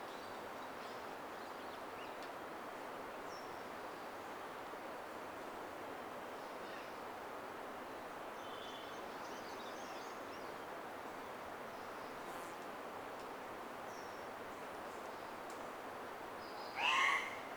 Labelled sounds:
Andean Cock-of-the-rock (Rupicola peruvianus)
- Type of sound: song
- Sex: male
- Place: Parque Regional Barbas-Bremen, Filandia, Quindio, Colombia
- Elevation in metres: 1800
- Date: 2013-01-22 14:47
- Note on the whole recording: Ref OHM264. Natural vocalization. Distance to Mic: 20 m. Three males fluttering in middle strata inside the forest, near to river. Low Montane Cloud Forest. Sunny weather. Not filtering